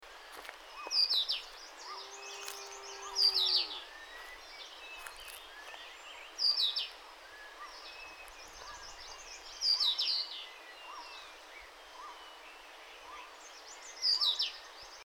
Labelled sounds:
Whiskered Yuhina (Yuhina flavicollis)
- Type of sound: call
- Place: Dzulekie, Kohima, Nagaland, India
- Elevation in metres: 1700
- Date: 2015-05-07 10:30